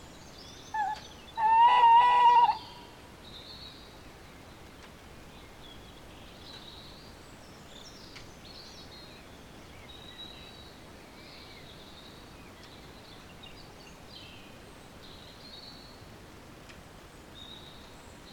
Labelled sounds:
Tawny Owl (Strix aluco)
- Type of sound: song